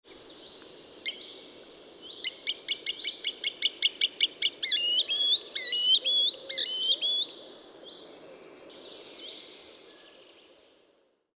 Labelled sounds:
Green Sandpiper (Tringa ochropus)
- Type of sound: flight call, song
- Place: Skövde skjutfält, Västra Götaland County, Sweden
- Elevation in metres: 130
- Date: 2013-05-18 09:52